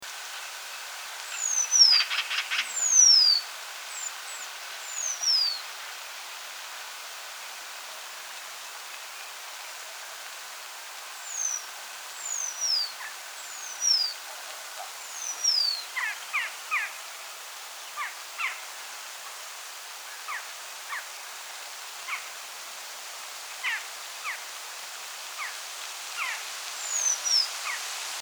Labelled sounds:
Chinese Penduline Tit (Remiz consobrinus)
- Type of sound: song
- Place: Xianghai Nature Reserve area, Baicheng Shi, Jilin Sheng, China
- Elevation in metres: 170
- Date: 2016-05-23 15:34